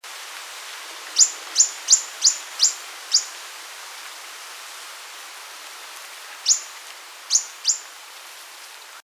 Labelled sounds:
Fork-tailed Sunbird (Aethopyga christinae)
- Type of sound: song?
- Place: Tam Dao, Vietnam
- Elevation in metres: 1000
- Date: 2009-03-11